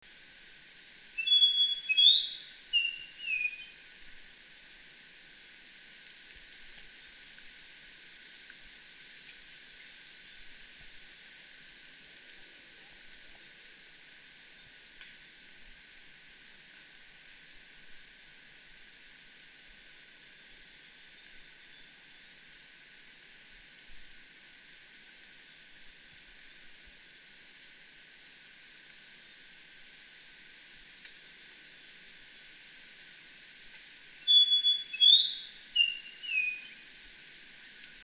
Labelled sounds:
Brown-winged Schiffornis (Schiffornis turdina)
- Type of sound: aberrant, song
- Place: Porto Seguro, Bahia, Brazil
- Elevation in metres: 80
- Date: 2018-08-14 06:00